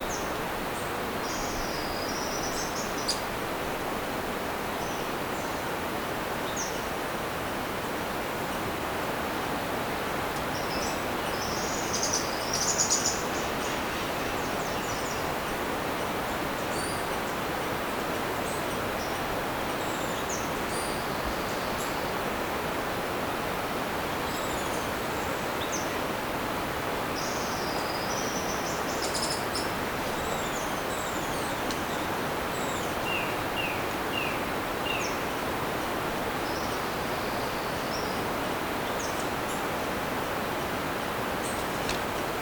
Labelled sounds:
Variegated Bristle Tyrant (Pogonotriccus poecilotis)
- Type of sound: call
- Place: Parque Regional Barbas-Bremen, Filandia, Quindio. Sector Barbas, Colombia
- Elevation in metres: 1800
- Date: 2007-11-18 06:50
- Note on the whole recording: Ref OHM008A. 2850 Regrabado de XC130463. Dos individuos enm ramas externas en el dosel. Vocalización Natural. Bosque montano bajo